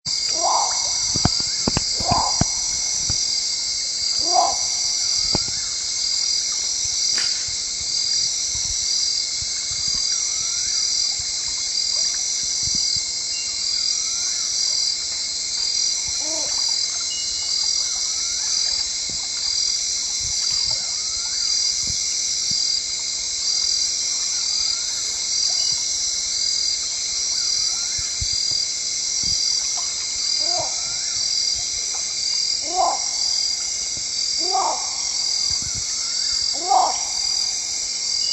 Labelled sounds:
Great Potoo (Nyctibius grandis)
- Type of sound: call, song
- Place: Serra dos Carajás, PA, Brazil
- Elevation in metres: 100
- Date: 2008-08-10 20:00